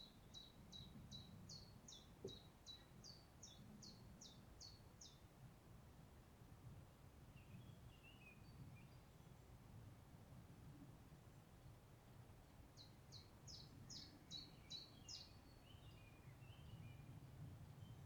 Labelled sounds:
Common Chiffchaff (Phylloscopus collybita)